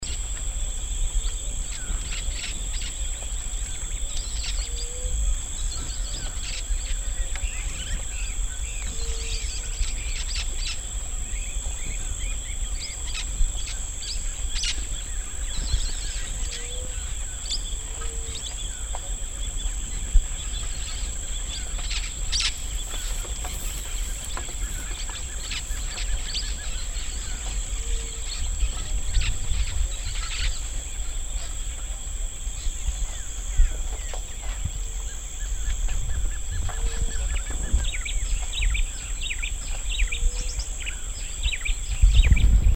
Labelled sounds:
Blue-headed Parrot (Pionus menstruus)
- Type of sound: song
- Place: Coloso, Sucre, Montes de Maria, Colombia
- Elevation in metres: 300
- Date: 2011-08-08 08:00